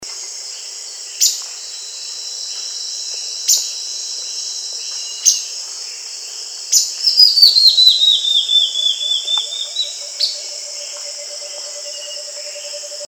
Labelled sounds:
Short-billed Leaftosser (Sclerurus rufigularis)
- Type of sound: call, song
- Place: Sacha Lodge, Sucumbios, Ecuador
- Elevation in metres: 250
- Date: 2009-07-07 17:25
- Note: Response to playback from a bird near ground in understory of transitional forest